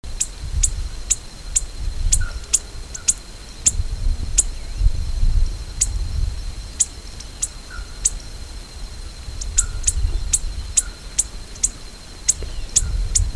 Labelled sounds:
Shrike-like Tanager (Neothraupis fasciata)
- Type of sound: alarm call
- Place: Aguará Ñu, Canindeyú, Paraguay
- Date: 1997-12-08